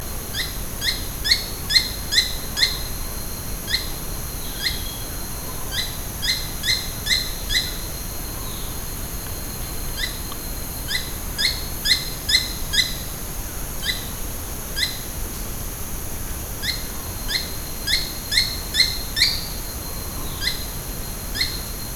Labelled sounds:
Buff-throated Tody-Tyrant (Hemitriccus rufigularis)
- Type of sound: song
- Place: Wildsumaco, 5km NW Guagua Sumaco, Napo, Ecuador
- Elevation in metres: 1400
- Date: 2011-07-21 10:00